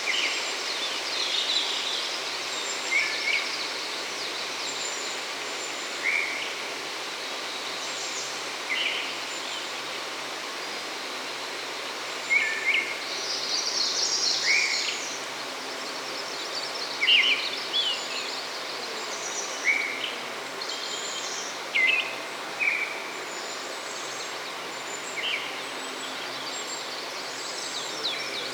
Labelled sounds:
Eyebrowed Thrush (Turdus obscurus)
- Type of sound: song